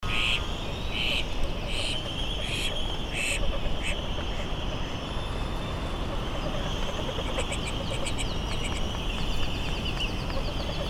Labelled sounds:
Laysan Duck (Anas laysanensis)
- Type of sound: call
- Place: United States Sand Island Midway Atoll, United States
- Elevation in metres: 10
- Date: 2012-03-18 11:25